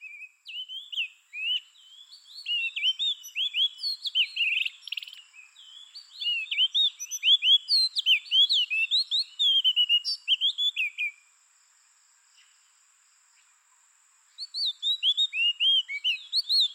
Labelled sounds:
Philippine Magpie-Robin (Copsychus mindanensis)
- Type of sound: song
- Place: Quezon City, Metro Manila, Metro Manila, Philippines
- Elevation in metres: 60
- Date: 2017-06-06 06:30